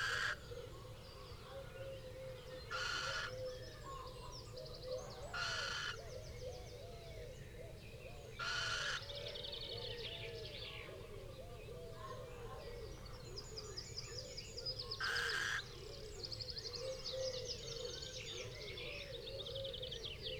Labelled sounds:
Little Owl (Athene noctua)
- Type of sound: call